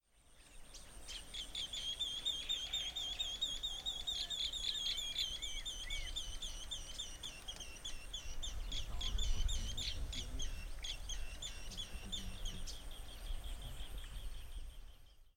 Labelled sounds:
Asian Green Bee-eater (Merops orientalis)
- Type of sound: call
- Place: Yala, Sri Lanka
- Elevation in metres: 10
- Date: 2018-12-16 11:00
- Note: Burst of calling from perched birds near track